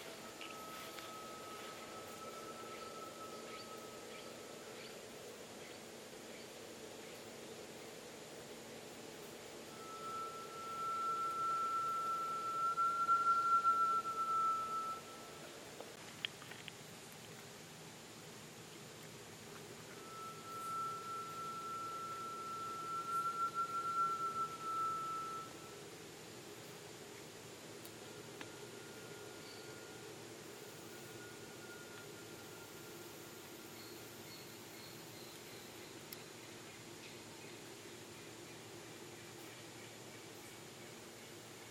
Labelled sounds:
Brazilian Tinamou (Crypturellus strigulosus)
- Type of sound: song